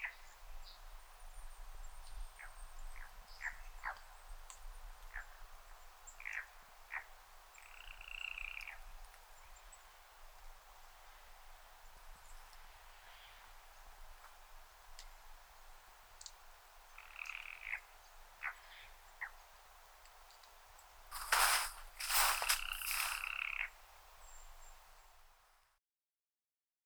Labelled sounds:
Eurasian Jay (Garrulus glandarius)
- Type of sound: call
- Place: Gmina Lipowiec Kościelny, mławski, mazowieckie, Poland
- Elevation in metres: 170
- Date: 2017-01-15 12:30
- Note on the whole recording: Habitat: coniferous forest - larch and pine